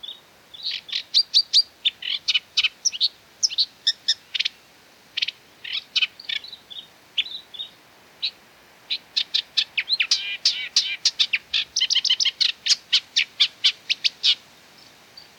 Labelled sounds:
African Reed Warbler (Acrocephalus baeticatus)